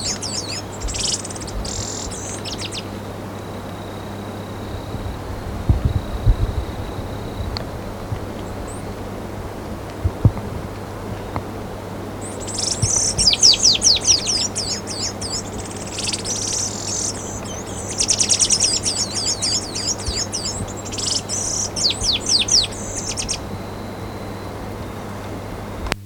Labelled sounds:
Grey-eared Brushfinch (Atlapetes melanolaemus)
- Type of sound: song